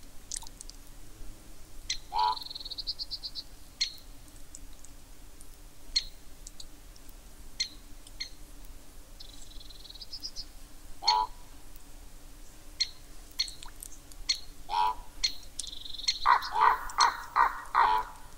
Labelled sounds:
Northern Raven (Corvus corax)
- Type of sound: call